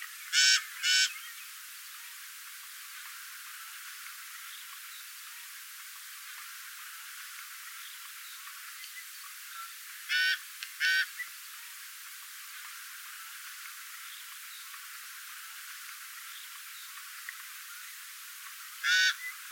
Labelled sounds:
Pied Crow (Corvus albus)
- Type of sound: call
- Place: Belon'i Tsiribihina, Toliara, Madagascar
- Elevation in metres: 200
- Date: 2015-11-16 06:00